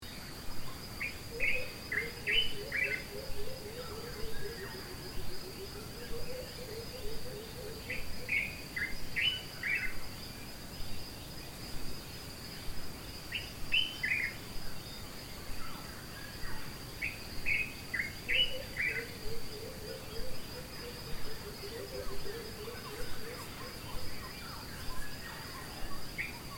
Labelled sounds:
Blue-headed Coucal (Centropus monachus)
- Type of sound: song
- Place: Mbam et Djerem National Park, island near second camp, riparian vegetation., Cameroon
- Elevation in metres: 750
- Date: 2019-03-06 07:00
- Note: Same males as XC468008